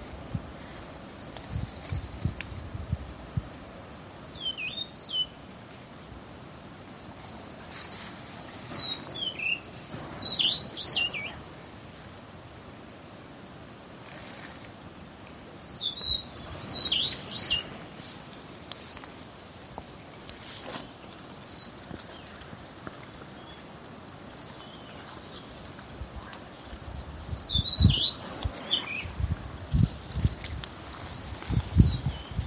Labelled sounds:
White-bellied Blue Robin (Sholicola albiventris)
- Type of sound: call